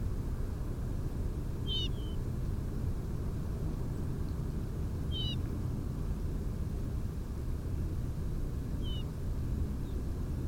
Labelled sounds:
Hermit Thrush (Catharus guttatus)
- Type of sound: nocturnal flight call
- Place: Cavan-Monaghan (near Millbrook), Peterborough County, Ontario, Canada
- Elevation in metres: 240
- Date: 2021-10-06 06:30
- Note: Millbrook Nocturnal Flight Call Station. Sequence of 3 NFCs